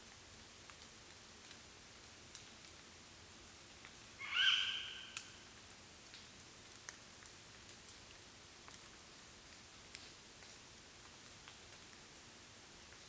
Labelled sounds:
Tawny Owl (Strix aluco)